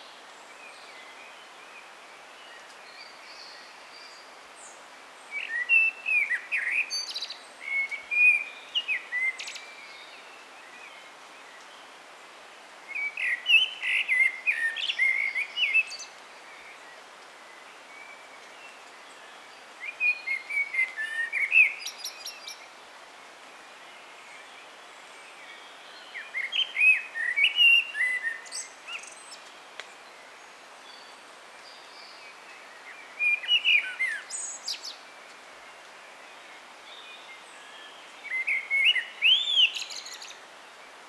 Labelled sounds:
Common Blackbird (Turdus merula)
- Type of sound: song